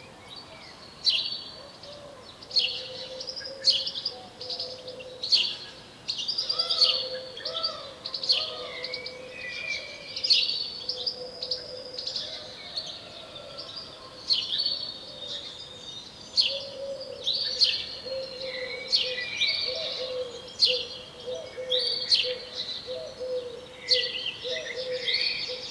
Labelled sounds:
House Sparrow (Passer domesticus)
- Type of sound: call